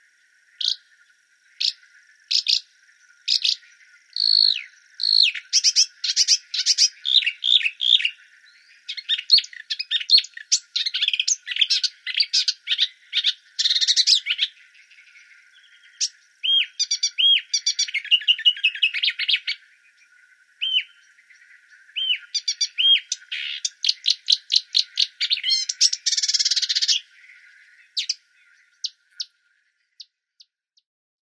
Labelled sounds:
Marsh Warbler (Acrocephalus palustris)
- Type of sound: song